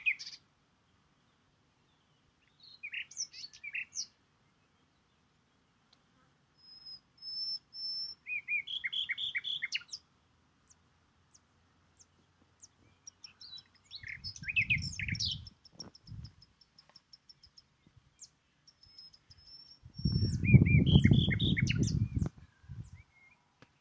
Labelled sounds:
Common Nightingale (Luscinia megarhynchos)
- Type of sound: song